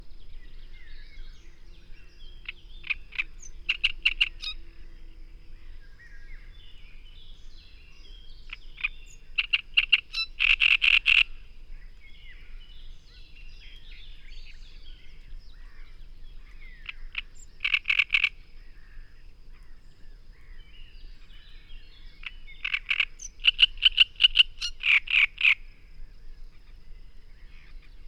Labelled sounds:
Great Reed Warbler (Acrocephalus arundinaceus)
- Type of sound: song
- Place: Gmina Michałowo, białostocki, Podlaskie Voivodeship, Poland
- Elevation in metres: 140
- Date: 2014-05-14 10:41